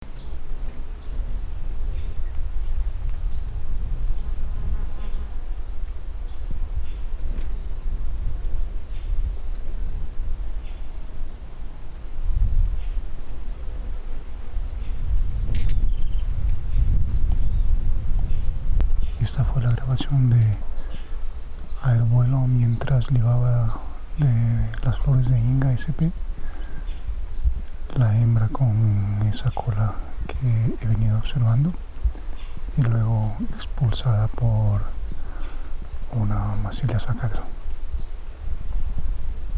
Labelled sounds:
White-booted Racket-tail (Ocreatus underwoodii)
- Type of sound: aberrant, call, flight call
- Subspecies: melanantherus
- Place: Distrito Metropolitano de Quito, Pichincha, Parroquia Nanegalito, Nueva Granada, Hacienda Los Yumbos, Ecuador
- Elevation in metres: 1600
- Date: 2020-07-12 09:40